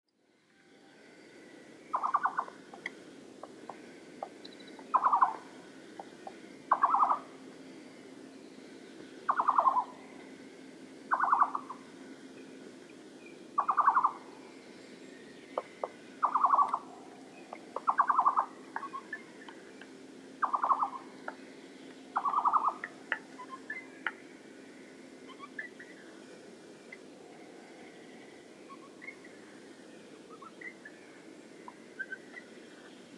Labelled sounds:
Black Woodpecker (Dryocopus martius)
- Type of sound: song
- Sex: female, male
- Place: Høsbjør, Ringsaker, County of Hedmark, Norway
- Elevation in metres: 150
- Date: 2013-04-09 07:55
- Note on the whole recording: Sharing the happiness of a new spring and preparations for the coming of their offspring